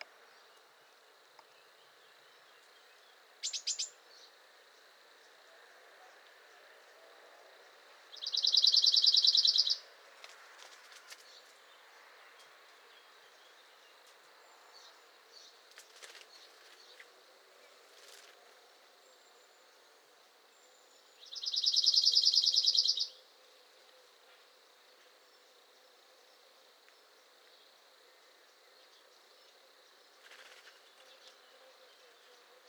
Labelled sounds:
Cirl Bunting (Emberiza cirlus)
- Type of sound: song